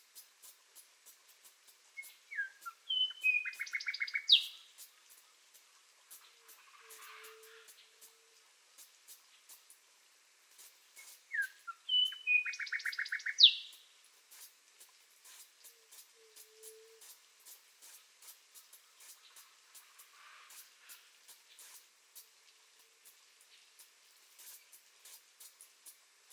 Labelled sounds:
Sinaloa Wren (Thryophilus sinaloa)
- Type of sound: song